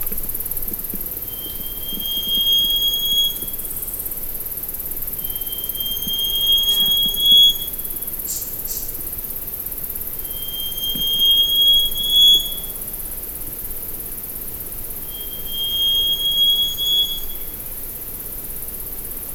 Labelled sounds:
Black-and-gold Cotinga (Lipaugus ater)
- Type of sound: song
- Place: Alto da Posse, Teresópolis, Rio de Janeiro, Brazil
- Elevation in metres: 1300
- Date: 2021-04-23 10:30